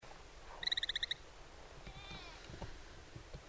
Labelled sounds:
Henderson's Ground Jay (Podoces hendersoni)
- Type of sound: call, song
- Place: Khukhmorit, Govi-Altai, Mongolia
- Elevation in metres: 2
- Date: 2018-01-17 16:18
- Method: field recording, in the hand